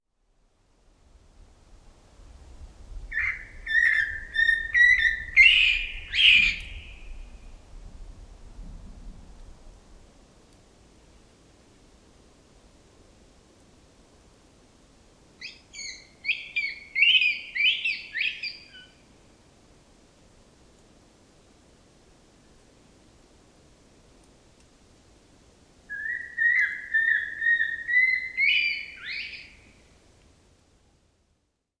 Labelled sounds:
Eurasian Pygmy Owl (Glaucidium passerinum)
- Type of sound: song
- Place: Sönnerstgrundet, Umeå, Västerbottens län, Sweden
- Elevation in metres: 0
- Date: 2022-09-01 04:00
- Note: Intervals between vocalizations shortened. Unattended recording